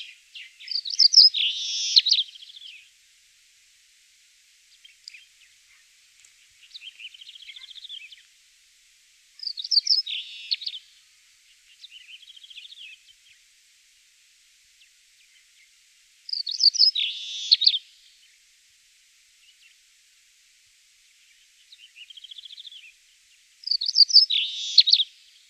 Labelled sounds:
Paramo Pipit (Anthus bogotensis)
- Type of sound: song